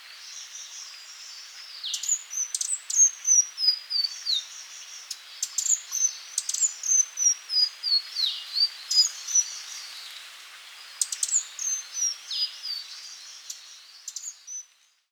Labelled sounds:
Indigo Flycatcher (Eumyias indigo)